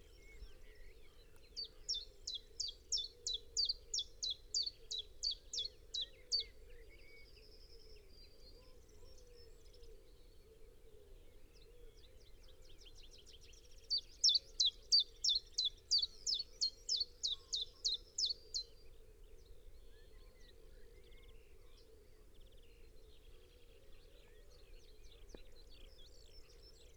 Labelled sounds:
Common Chiffchaff (Phylloscopus collybita)
- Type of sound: song